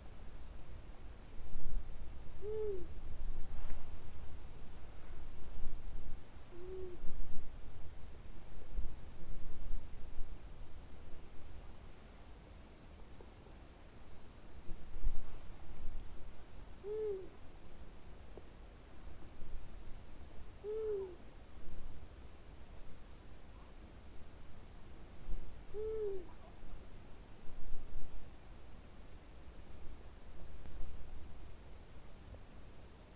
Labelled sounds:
Long-eared Owl (Asio otus)
- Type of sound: song